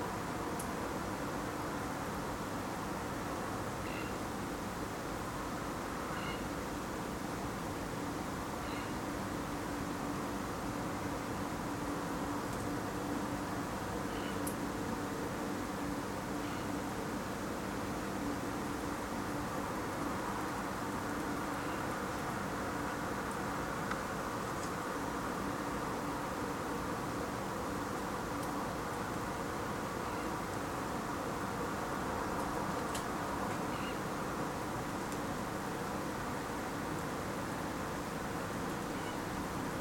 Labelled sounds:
Sandwich Tern (Thalasseus sandvicensis)
- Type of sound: nocturnal flight call